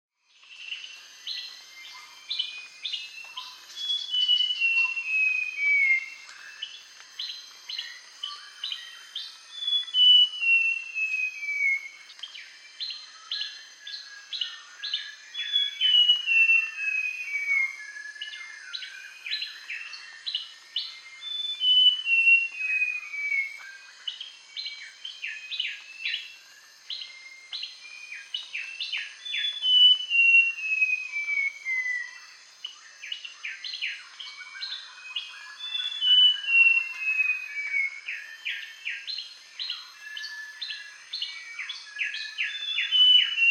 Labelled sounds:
Moustached Babbler (Malacopteron magnirostre)
- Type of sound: call, song
- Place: Swamp loop. Taman Negara, Pahang, Malaysia
- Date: 2014-06-05 07:00